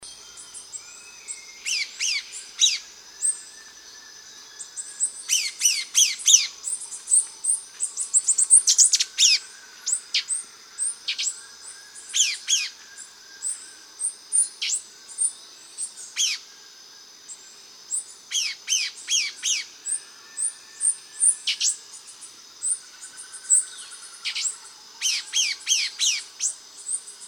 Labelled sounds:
Fulvous-crested Tanager (Tachyphonus surinamus)
- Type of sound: call
- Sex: male
- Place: Serra do Navio, AP, Brazil
- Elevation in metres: 170
- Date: 2000-12-01 06:37
- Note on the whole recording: Humid forest edge - male - after a lot of playback - bird very excited - c.12m from mic